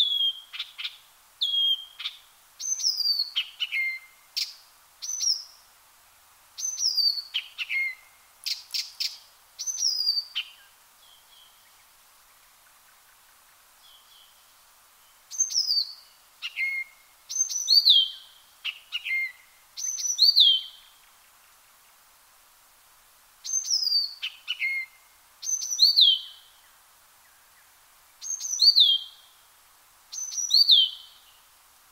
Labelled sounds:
Blyth's Reed Warbler (Acrocephalus dumetorum)